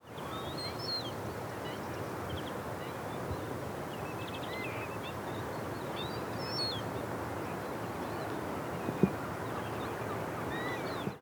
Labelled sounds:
Caspian Tern (Hydroprogne caspia)
- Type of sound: flight call
- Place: Salinas da Ribeira do Almargem, Tavira, Faro, Portugal
- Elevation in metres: 0
- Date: 2021-10-13 08:17